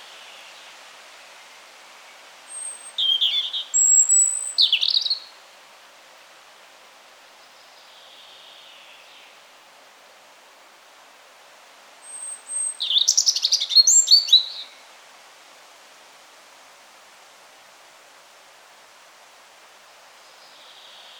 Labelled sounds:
European Robin (Erithacus rubecula)
- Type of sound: song